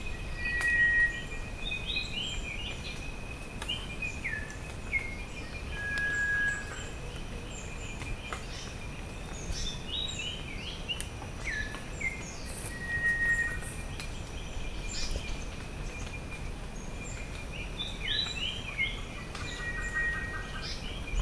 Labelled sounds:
Brown Illadopsis (Illadopsis fulvescens)
- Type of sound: song
- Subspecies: gularis
- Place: Tiwai Island Wildlife Sanctuary, Sierra Leone
- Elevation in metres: 130
- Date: 2022-12-06 08:30